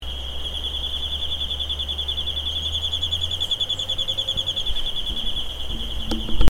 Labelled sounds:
Scaled Antpitta (Grallaria guatimalensis)
- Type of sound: song
- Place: Heliconia, Antioquia, Colombia
- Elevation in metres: 1900
- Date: 2017-06-28 08:30
- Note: Same male as XC437296, but eight minutes later